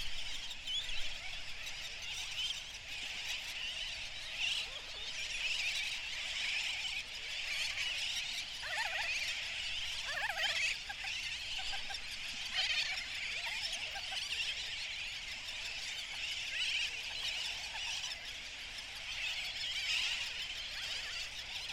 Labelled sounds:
Sooty Tern (Onychoprion fuscatus)
- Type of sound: call